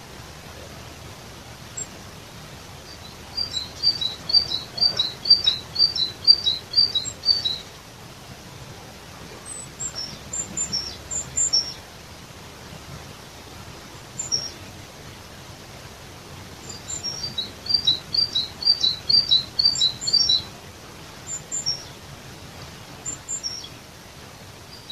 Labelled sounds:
Great Tit (Parus major)
- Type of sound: song